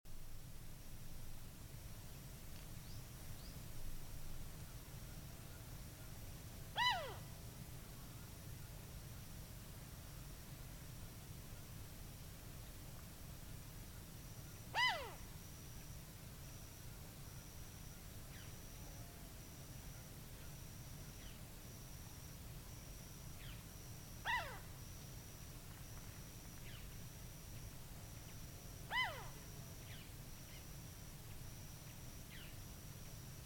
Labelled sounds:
Guianan Cock-of-the-rock (Rupicola rupicola)
- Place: PNN Chiribiquete, río Mesay Puerto abeja, Colombia
- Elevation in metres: 350
- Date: 1999-01-06